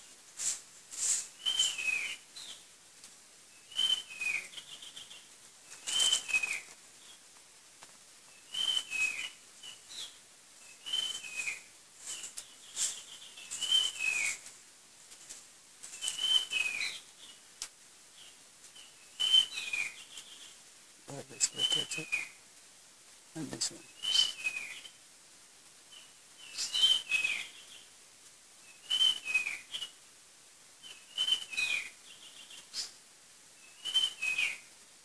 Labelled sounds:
Puff-throated Babbler (Pellorneum ruficeps)
- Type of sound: call